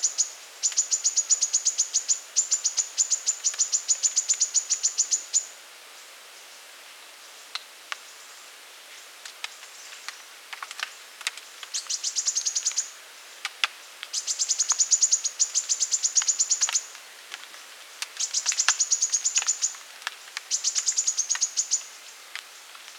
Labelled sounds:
Mrs. Gould's Sunbird (Aethopyga gouldiae)
- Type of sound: call